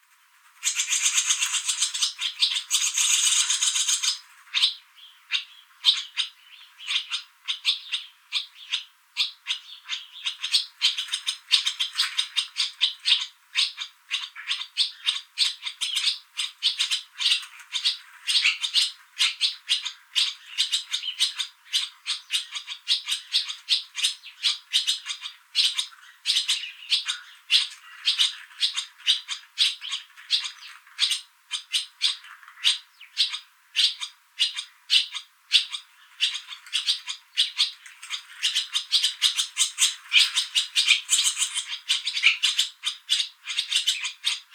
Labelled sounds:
Barn Swallow (Hirundo rustica)
- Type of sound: Begging calls